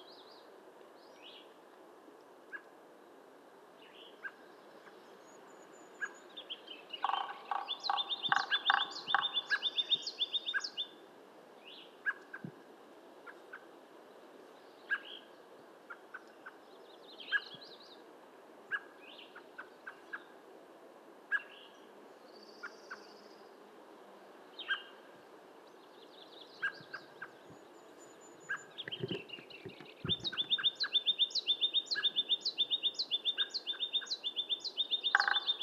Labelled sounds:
Williamson's Sapsucker (Sphyrapicus thyroideus)